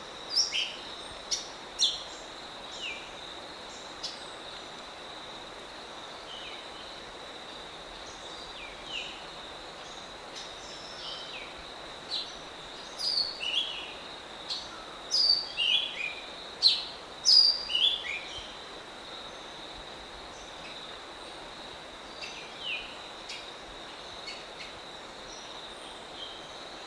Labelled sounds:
Giant Sunbird (Dreptes thomensis)
- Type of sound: song